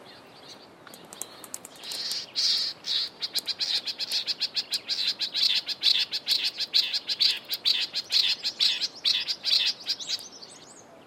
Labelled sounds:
Yellow-breasted Apalis (Apalis flavida)
- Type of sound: alarm call
- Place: Near Martindale, Eastern Cape, South Africa
- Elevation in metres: 240
- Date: 2017-06-03 11:00